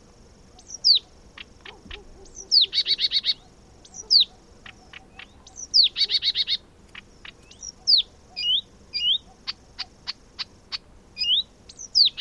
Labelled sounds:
Blyth's Reed Warbler (Acrocephalus dumetorum)
- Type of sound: song